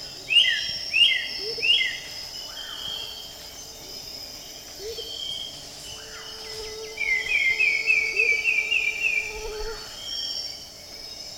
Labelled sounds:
Lawrence's Thrush (Turdus lawrencii)